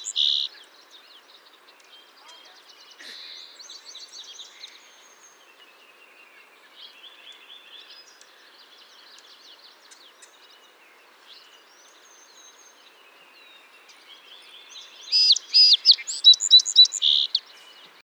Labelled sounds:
Song Sparrow (Melospiza melodia)
- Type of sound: song